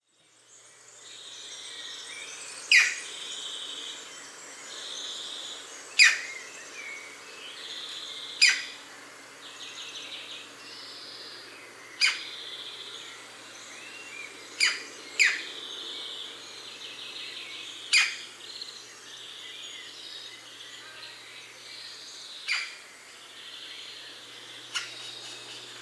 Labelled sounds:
European Green Woodpecker (Picus viridis)
- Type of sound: begging call
- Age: juvenile
- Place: Negrar, Provincia di Verona, Veneto, Italy
- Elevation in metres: 120
- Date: 2018-06-02 11:00